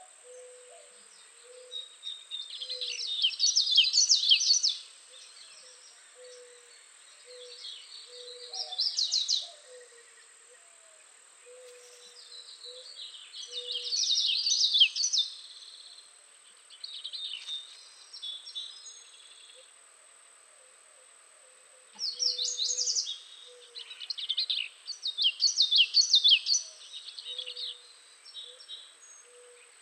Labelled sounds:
Common Yellowthroat (Geothlypis trichas)
- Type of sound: song